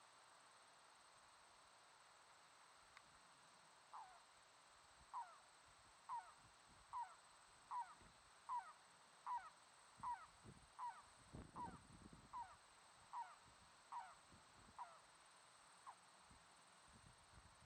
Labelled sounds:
Yellow-billed Cuckoo (Coccyzus americanus)
- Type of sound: song
- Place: Wellington SWA Cobb Unit, Larimer County, Colorado, United States
- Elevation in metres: 1600
- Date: 2017-08-06 13:15
- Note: Original recording filtered. This is an unusual species for the location and habitat. This individual had been loyal to the location for at least one week at the time of this recording, typically singing from a concealed perch in a juniper or Russian olive tree in a shelterbelt in an open grassy environment with nearby lake, marsh and reservoir, Great Plains ecosystem